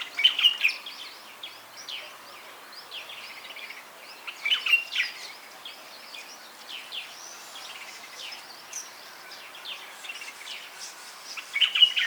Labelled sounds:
Somali Bulbul (Pycnonotus somaliensis)
- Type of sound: song